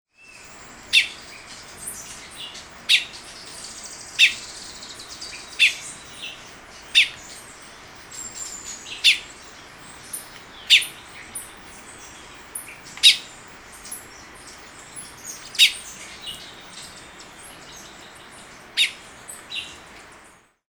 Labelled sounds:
Lemon-rumped Tanager (Ramphocelus icteronotus)
- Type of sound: call
- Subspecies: icteronotus
- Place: Tandayapa Bird Lodge, Tandayapa Valley, Pichincha, Ecuador
- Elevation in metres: 1750
- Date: 2012-01-15 16:20
- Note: Natural vocalization. From female